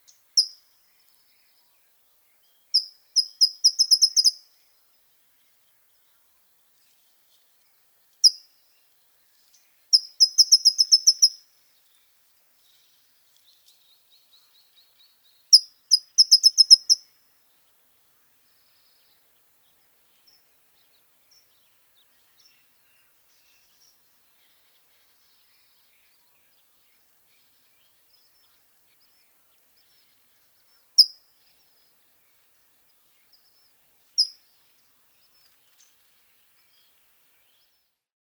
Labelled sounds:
California Towhee (Melozone crissalis)